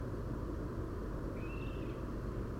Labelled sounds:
Water Rail (Rallus aquaticus)
- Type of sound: nocturnal flight call
- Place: Saint-Junien, Haute-Vienne, Nouvelle-Aquitaine, France
- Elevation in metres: 220
- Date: 2022-02-27 23:43